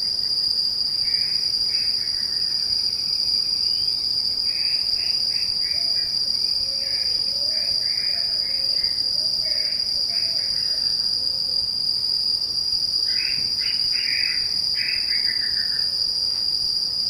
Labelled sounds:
Tataupa Tinamou (Crypturellus tataupa)